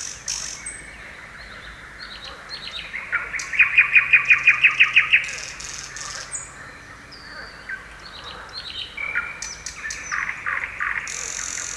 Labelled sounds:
Thrush Nightingale (Luscinia luscinia)
- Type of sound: song